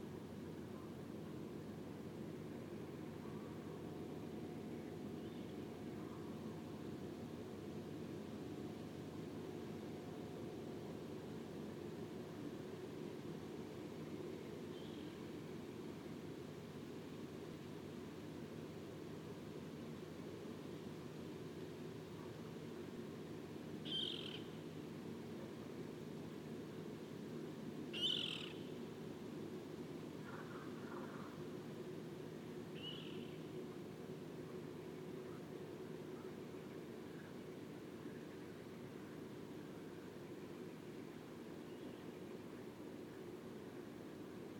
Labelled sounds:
Water Rail (Rallus aquaticus)
- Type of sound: nocturnal flight call
- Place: Goeree-Overflakkee (near Ooltgensplaat), Goeree-Overflakkee, Zuid-Holland, Netherlands
- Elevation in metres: 0
- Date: 2021-07-03 02:31